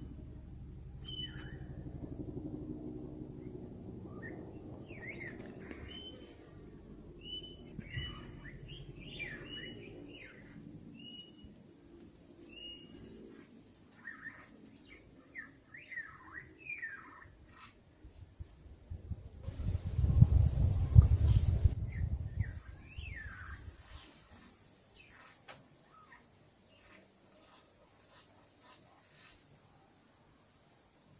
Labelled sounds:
Satin Bowerbird (Ptilonorhynchus violaceus)
- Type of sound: song